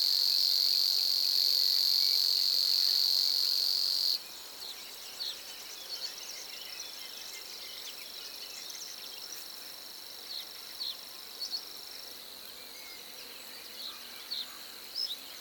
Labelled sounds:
Savi's Warbler (Locustella luscinioides)